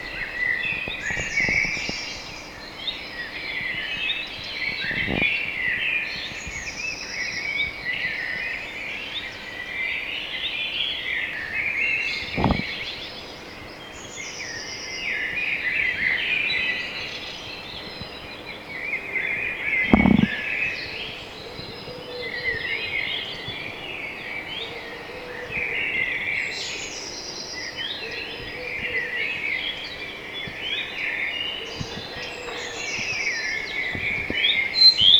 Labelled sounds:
Common Redstart (Phoenicurus phoenicurus)
- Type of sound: call, song
- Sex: male
- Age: adult
- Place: Chalon-sur-Saône, Saône-et-Loire, Bourgogne-Franche-Comté, France
- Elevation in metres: 190
- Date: 2020-04-22 06:00